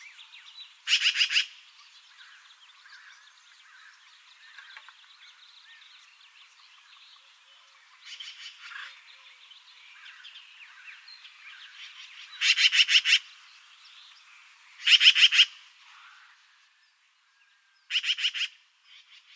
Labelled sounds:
Yellow-billed Magpie (Pica nuttalli)
- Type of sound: call
- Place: Solvang, Santa Barbara County, California, United States
- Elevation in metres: 190
- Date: 2015-03-18 08:00